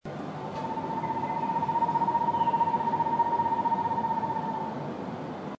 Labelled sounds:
Asian Barred Owlet (Glaucidium cuculoides)
- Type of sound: call, song
- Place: Sun Yat-sen University, Guangzhou Shi, Guangdong Sheng, China
- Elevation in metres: 20
- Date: 2016-03-26 18:00